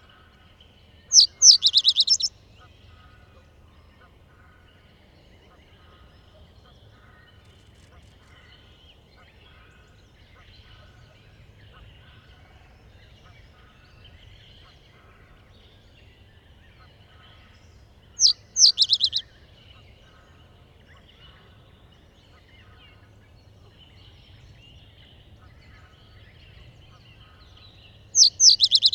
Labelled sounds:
Common Reed Bunting (Emberiza schoeniclus)
- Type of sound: song